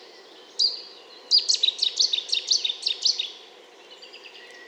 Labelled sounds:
Cetti's Warbler (Cettia cetti)
- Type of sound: song
- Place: Arrondissement de Nantes (near Saint-Aignan-Grandlieu), Loire-Atlantique, Pays de la Loire, Pierre Aiguë, France
- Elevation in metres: 0
- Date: 2022-04-20 17:52